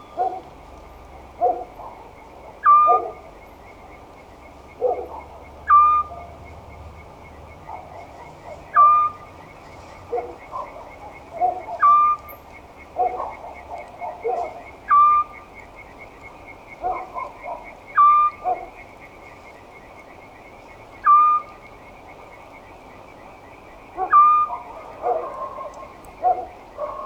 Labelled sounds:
Eurasian Scops Owl (Otus scops)
- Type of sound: song